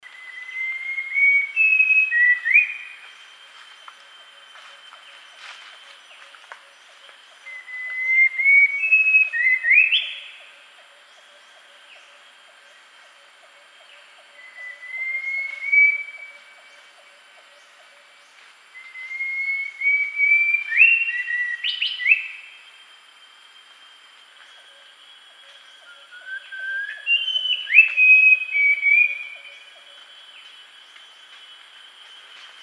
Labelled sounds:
Rufous-crowned Babbler (Malacopteron magnum)
- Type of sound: song
- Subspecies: saba
- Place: Rainforest Discovery Center, Sepilok, Sabah, Borneo, Malaysia
- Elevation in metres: 20
- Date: 2019-03-12 09:09